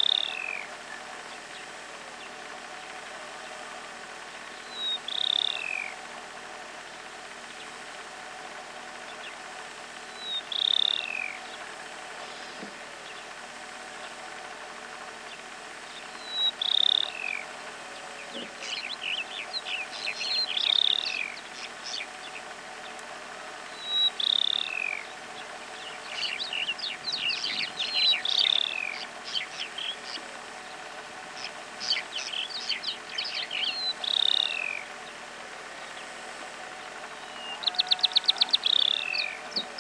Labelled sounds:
African Rock Pipit (Anthus crenatus)
- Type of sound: song